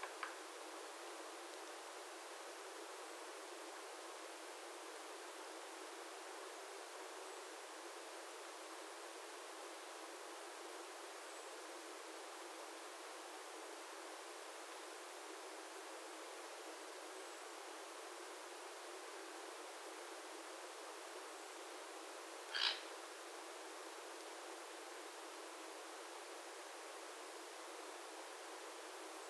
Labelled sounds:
Great Spotted Woodpecker (Dendrocopos major)